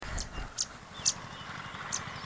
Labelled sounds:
Paddyfield Pipit (Anthus rufulus)
- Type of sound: call
- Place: Baga Fields, Goa, India
- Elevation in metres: 3
- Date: 2010-01-08